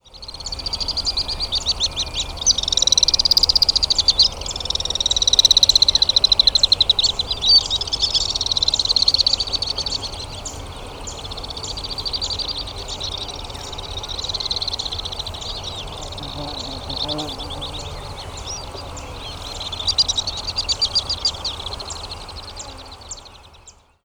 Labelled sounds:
Alpine Swift (Tachymarptis melba)
- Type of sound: flight call
- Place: Roggiano Gravina, Province of Cosenza, Calabria, Italy
- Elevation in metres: 140
- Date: 2022-06-26 11:34